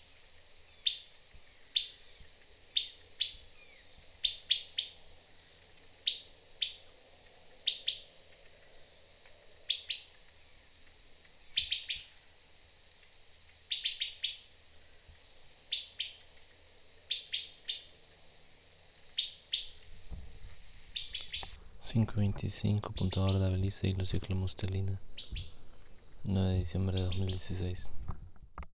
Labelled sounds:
Wood Thrush (Hylocichla mustelina)
- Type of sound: call